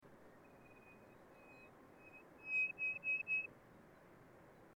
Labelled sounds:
Greater Hoopoe-Lark (Alaemon alaudipes)
- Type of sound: song
- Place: Al Madinah Province, Saudi Arabia
- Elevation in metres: 40
- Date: 2018-11-12 10:00